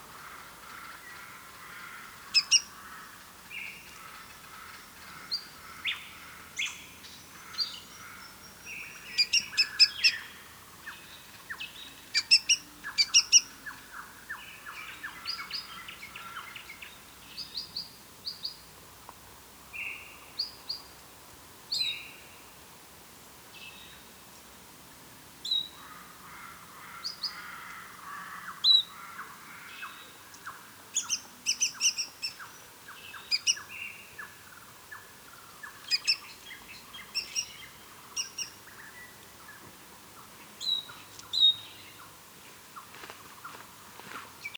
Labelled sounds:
Black-headed Honeyeater (Melithreptus affinis)
- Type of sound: call